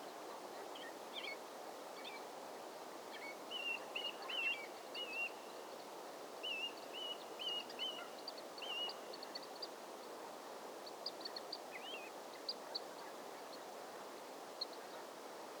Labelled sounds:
Pacific Golden Plover (Pluvialis fulva)
- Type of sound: nocturnal flight call, song, subsong
- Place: Zavkhan, Uvs, Mongolia
- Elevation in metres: 1100
- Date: 2022-09-06 06:00